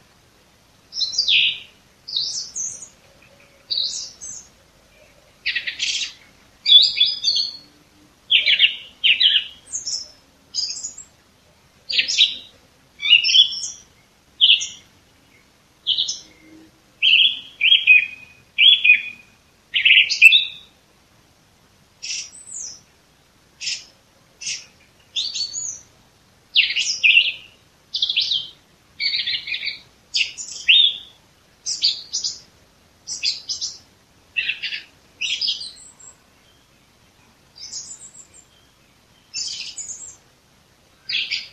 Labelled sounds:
Song Thrush (Turdus philomelos)